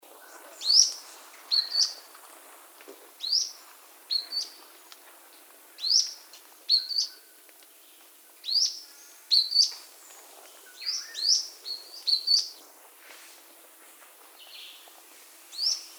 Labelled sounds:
Grey-bellied Spinetail (Synallaxis cinerascens)
- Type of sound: song
- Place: Sao Francisco de Paula state forest, Rio Grande do Sul, Brazil
- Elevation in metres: 940
- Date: 2006-11-07 10:40
- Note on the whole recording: Response to playback. Perched about 2m up in dense humid montane temperate forest. Song very similar to S. scutata (no doubt they are sisters)